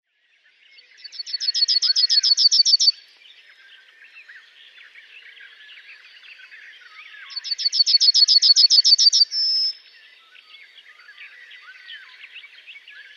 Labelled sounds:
Yellowhammer (Emberiza citrinella)
- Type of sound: song
- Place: Dvietes paliene, Ilūkstes novads, Latvia
- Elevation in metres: 90
- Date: 2013-05-29 04:00